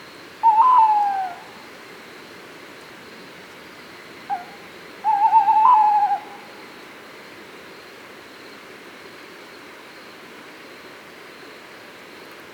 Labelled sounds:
Tawny Owl (Strix aluco)
- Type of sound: call
- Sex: male
- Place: Castell'Azzara, Grosseto, Italy
- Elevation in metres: 800
- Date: 2010-05-22 22:30